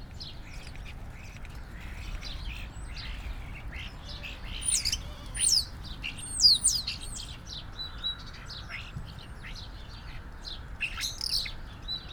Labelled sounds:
Common Starling (Sturnus vulgaris)